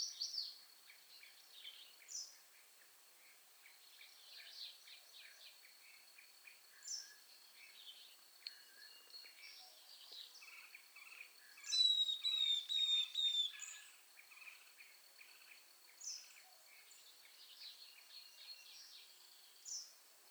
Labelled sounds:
Northern Beardless Tyrannulet (Camptostoma imberbe)
- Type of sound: call